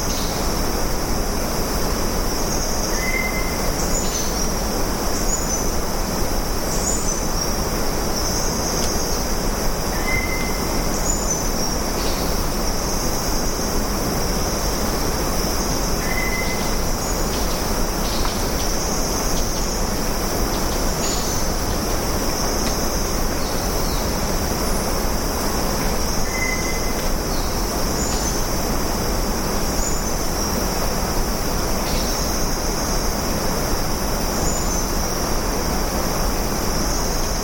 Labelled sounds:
Pygmy White-eye (Heleia squamifrons)
- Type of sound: call